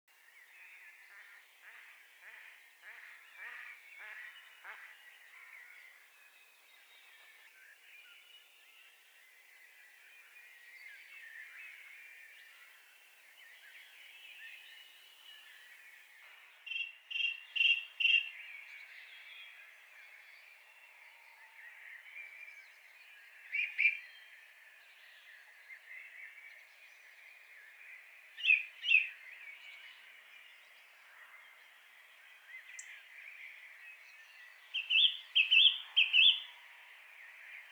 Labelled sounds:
Song Thrush (Turdus philomelos)
- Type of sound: song
- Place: Krötenweiher, near Thaining, Landsberg am Lech, Oberbayern, Bayern, Germany
- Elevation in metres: 700
- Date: 2019-04-06 06:01
- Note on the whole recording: after some seconds of waiting, the Song Thrush begins his very first early morning song, still in the darkness. In this regio there are some Song Thrushes, who sing a special warbing (Triller) motive, which I didn't hear in other regios; may be it is the development of a dialect. But this warbling Thrush tops them all with its often repeated extraordinally long and intensive warbling. Another remarkable motive he sings in 02:09, 05:27, 07:55, 10:47